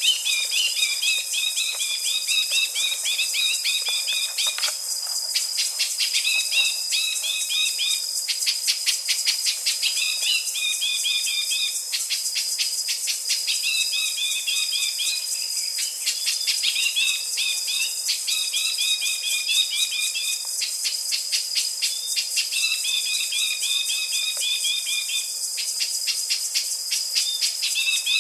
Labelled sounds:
Red-crowned Ant Tanager (Habia rubica)
- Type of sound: call